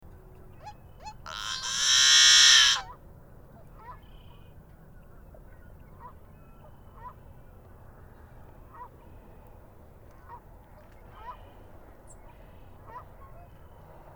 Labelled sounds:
Yellow-headed Blackbird (Xanthocephalus xanthocephalus)
- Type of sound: song
- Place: Walden Reservoir, Jackson Co., Colorado, United States
- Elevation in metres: 2500
- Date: 2011-05-02 09:30
- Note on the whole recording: natural vocalization; two song types in this cut